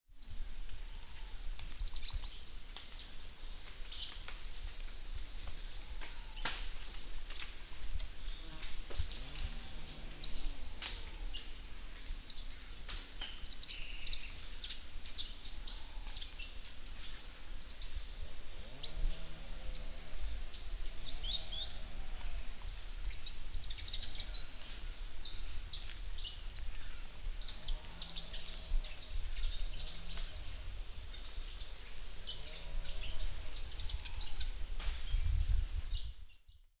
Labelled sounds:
Grey-and-gold Tanager (Poecilostreptus palmeri)
- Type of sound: call
- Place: Reserva Mangaloma, Pichincha, Ecuador
- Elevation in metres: 900
- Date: 2012-07-10 09:45
- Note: Several tanagers were foraging in the forest canopy, including Tangara palmeri; I believe the most prominent vocalizations in this recording are from that species